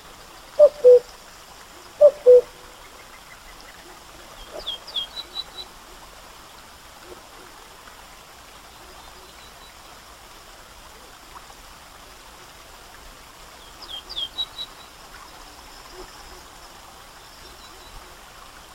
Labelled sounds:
Common Cuckoo (Cuculus canorus)
- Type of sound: song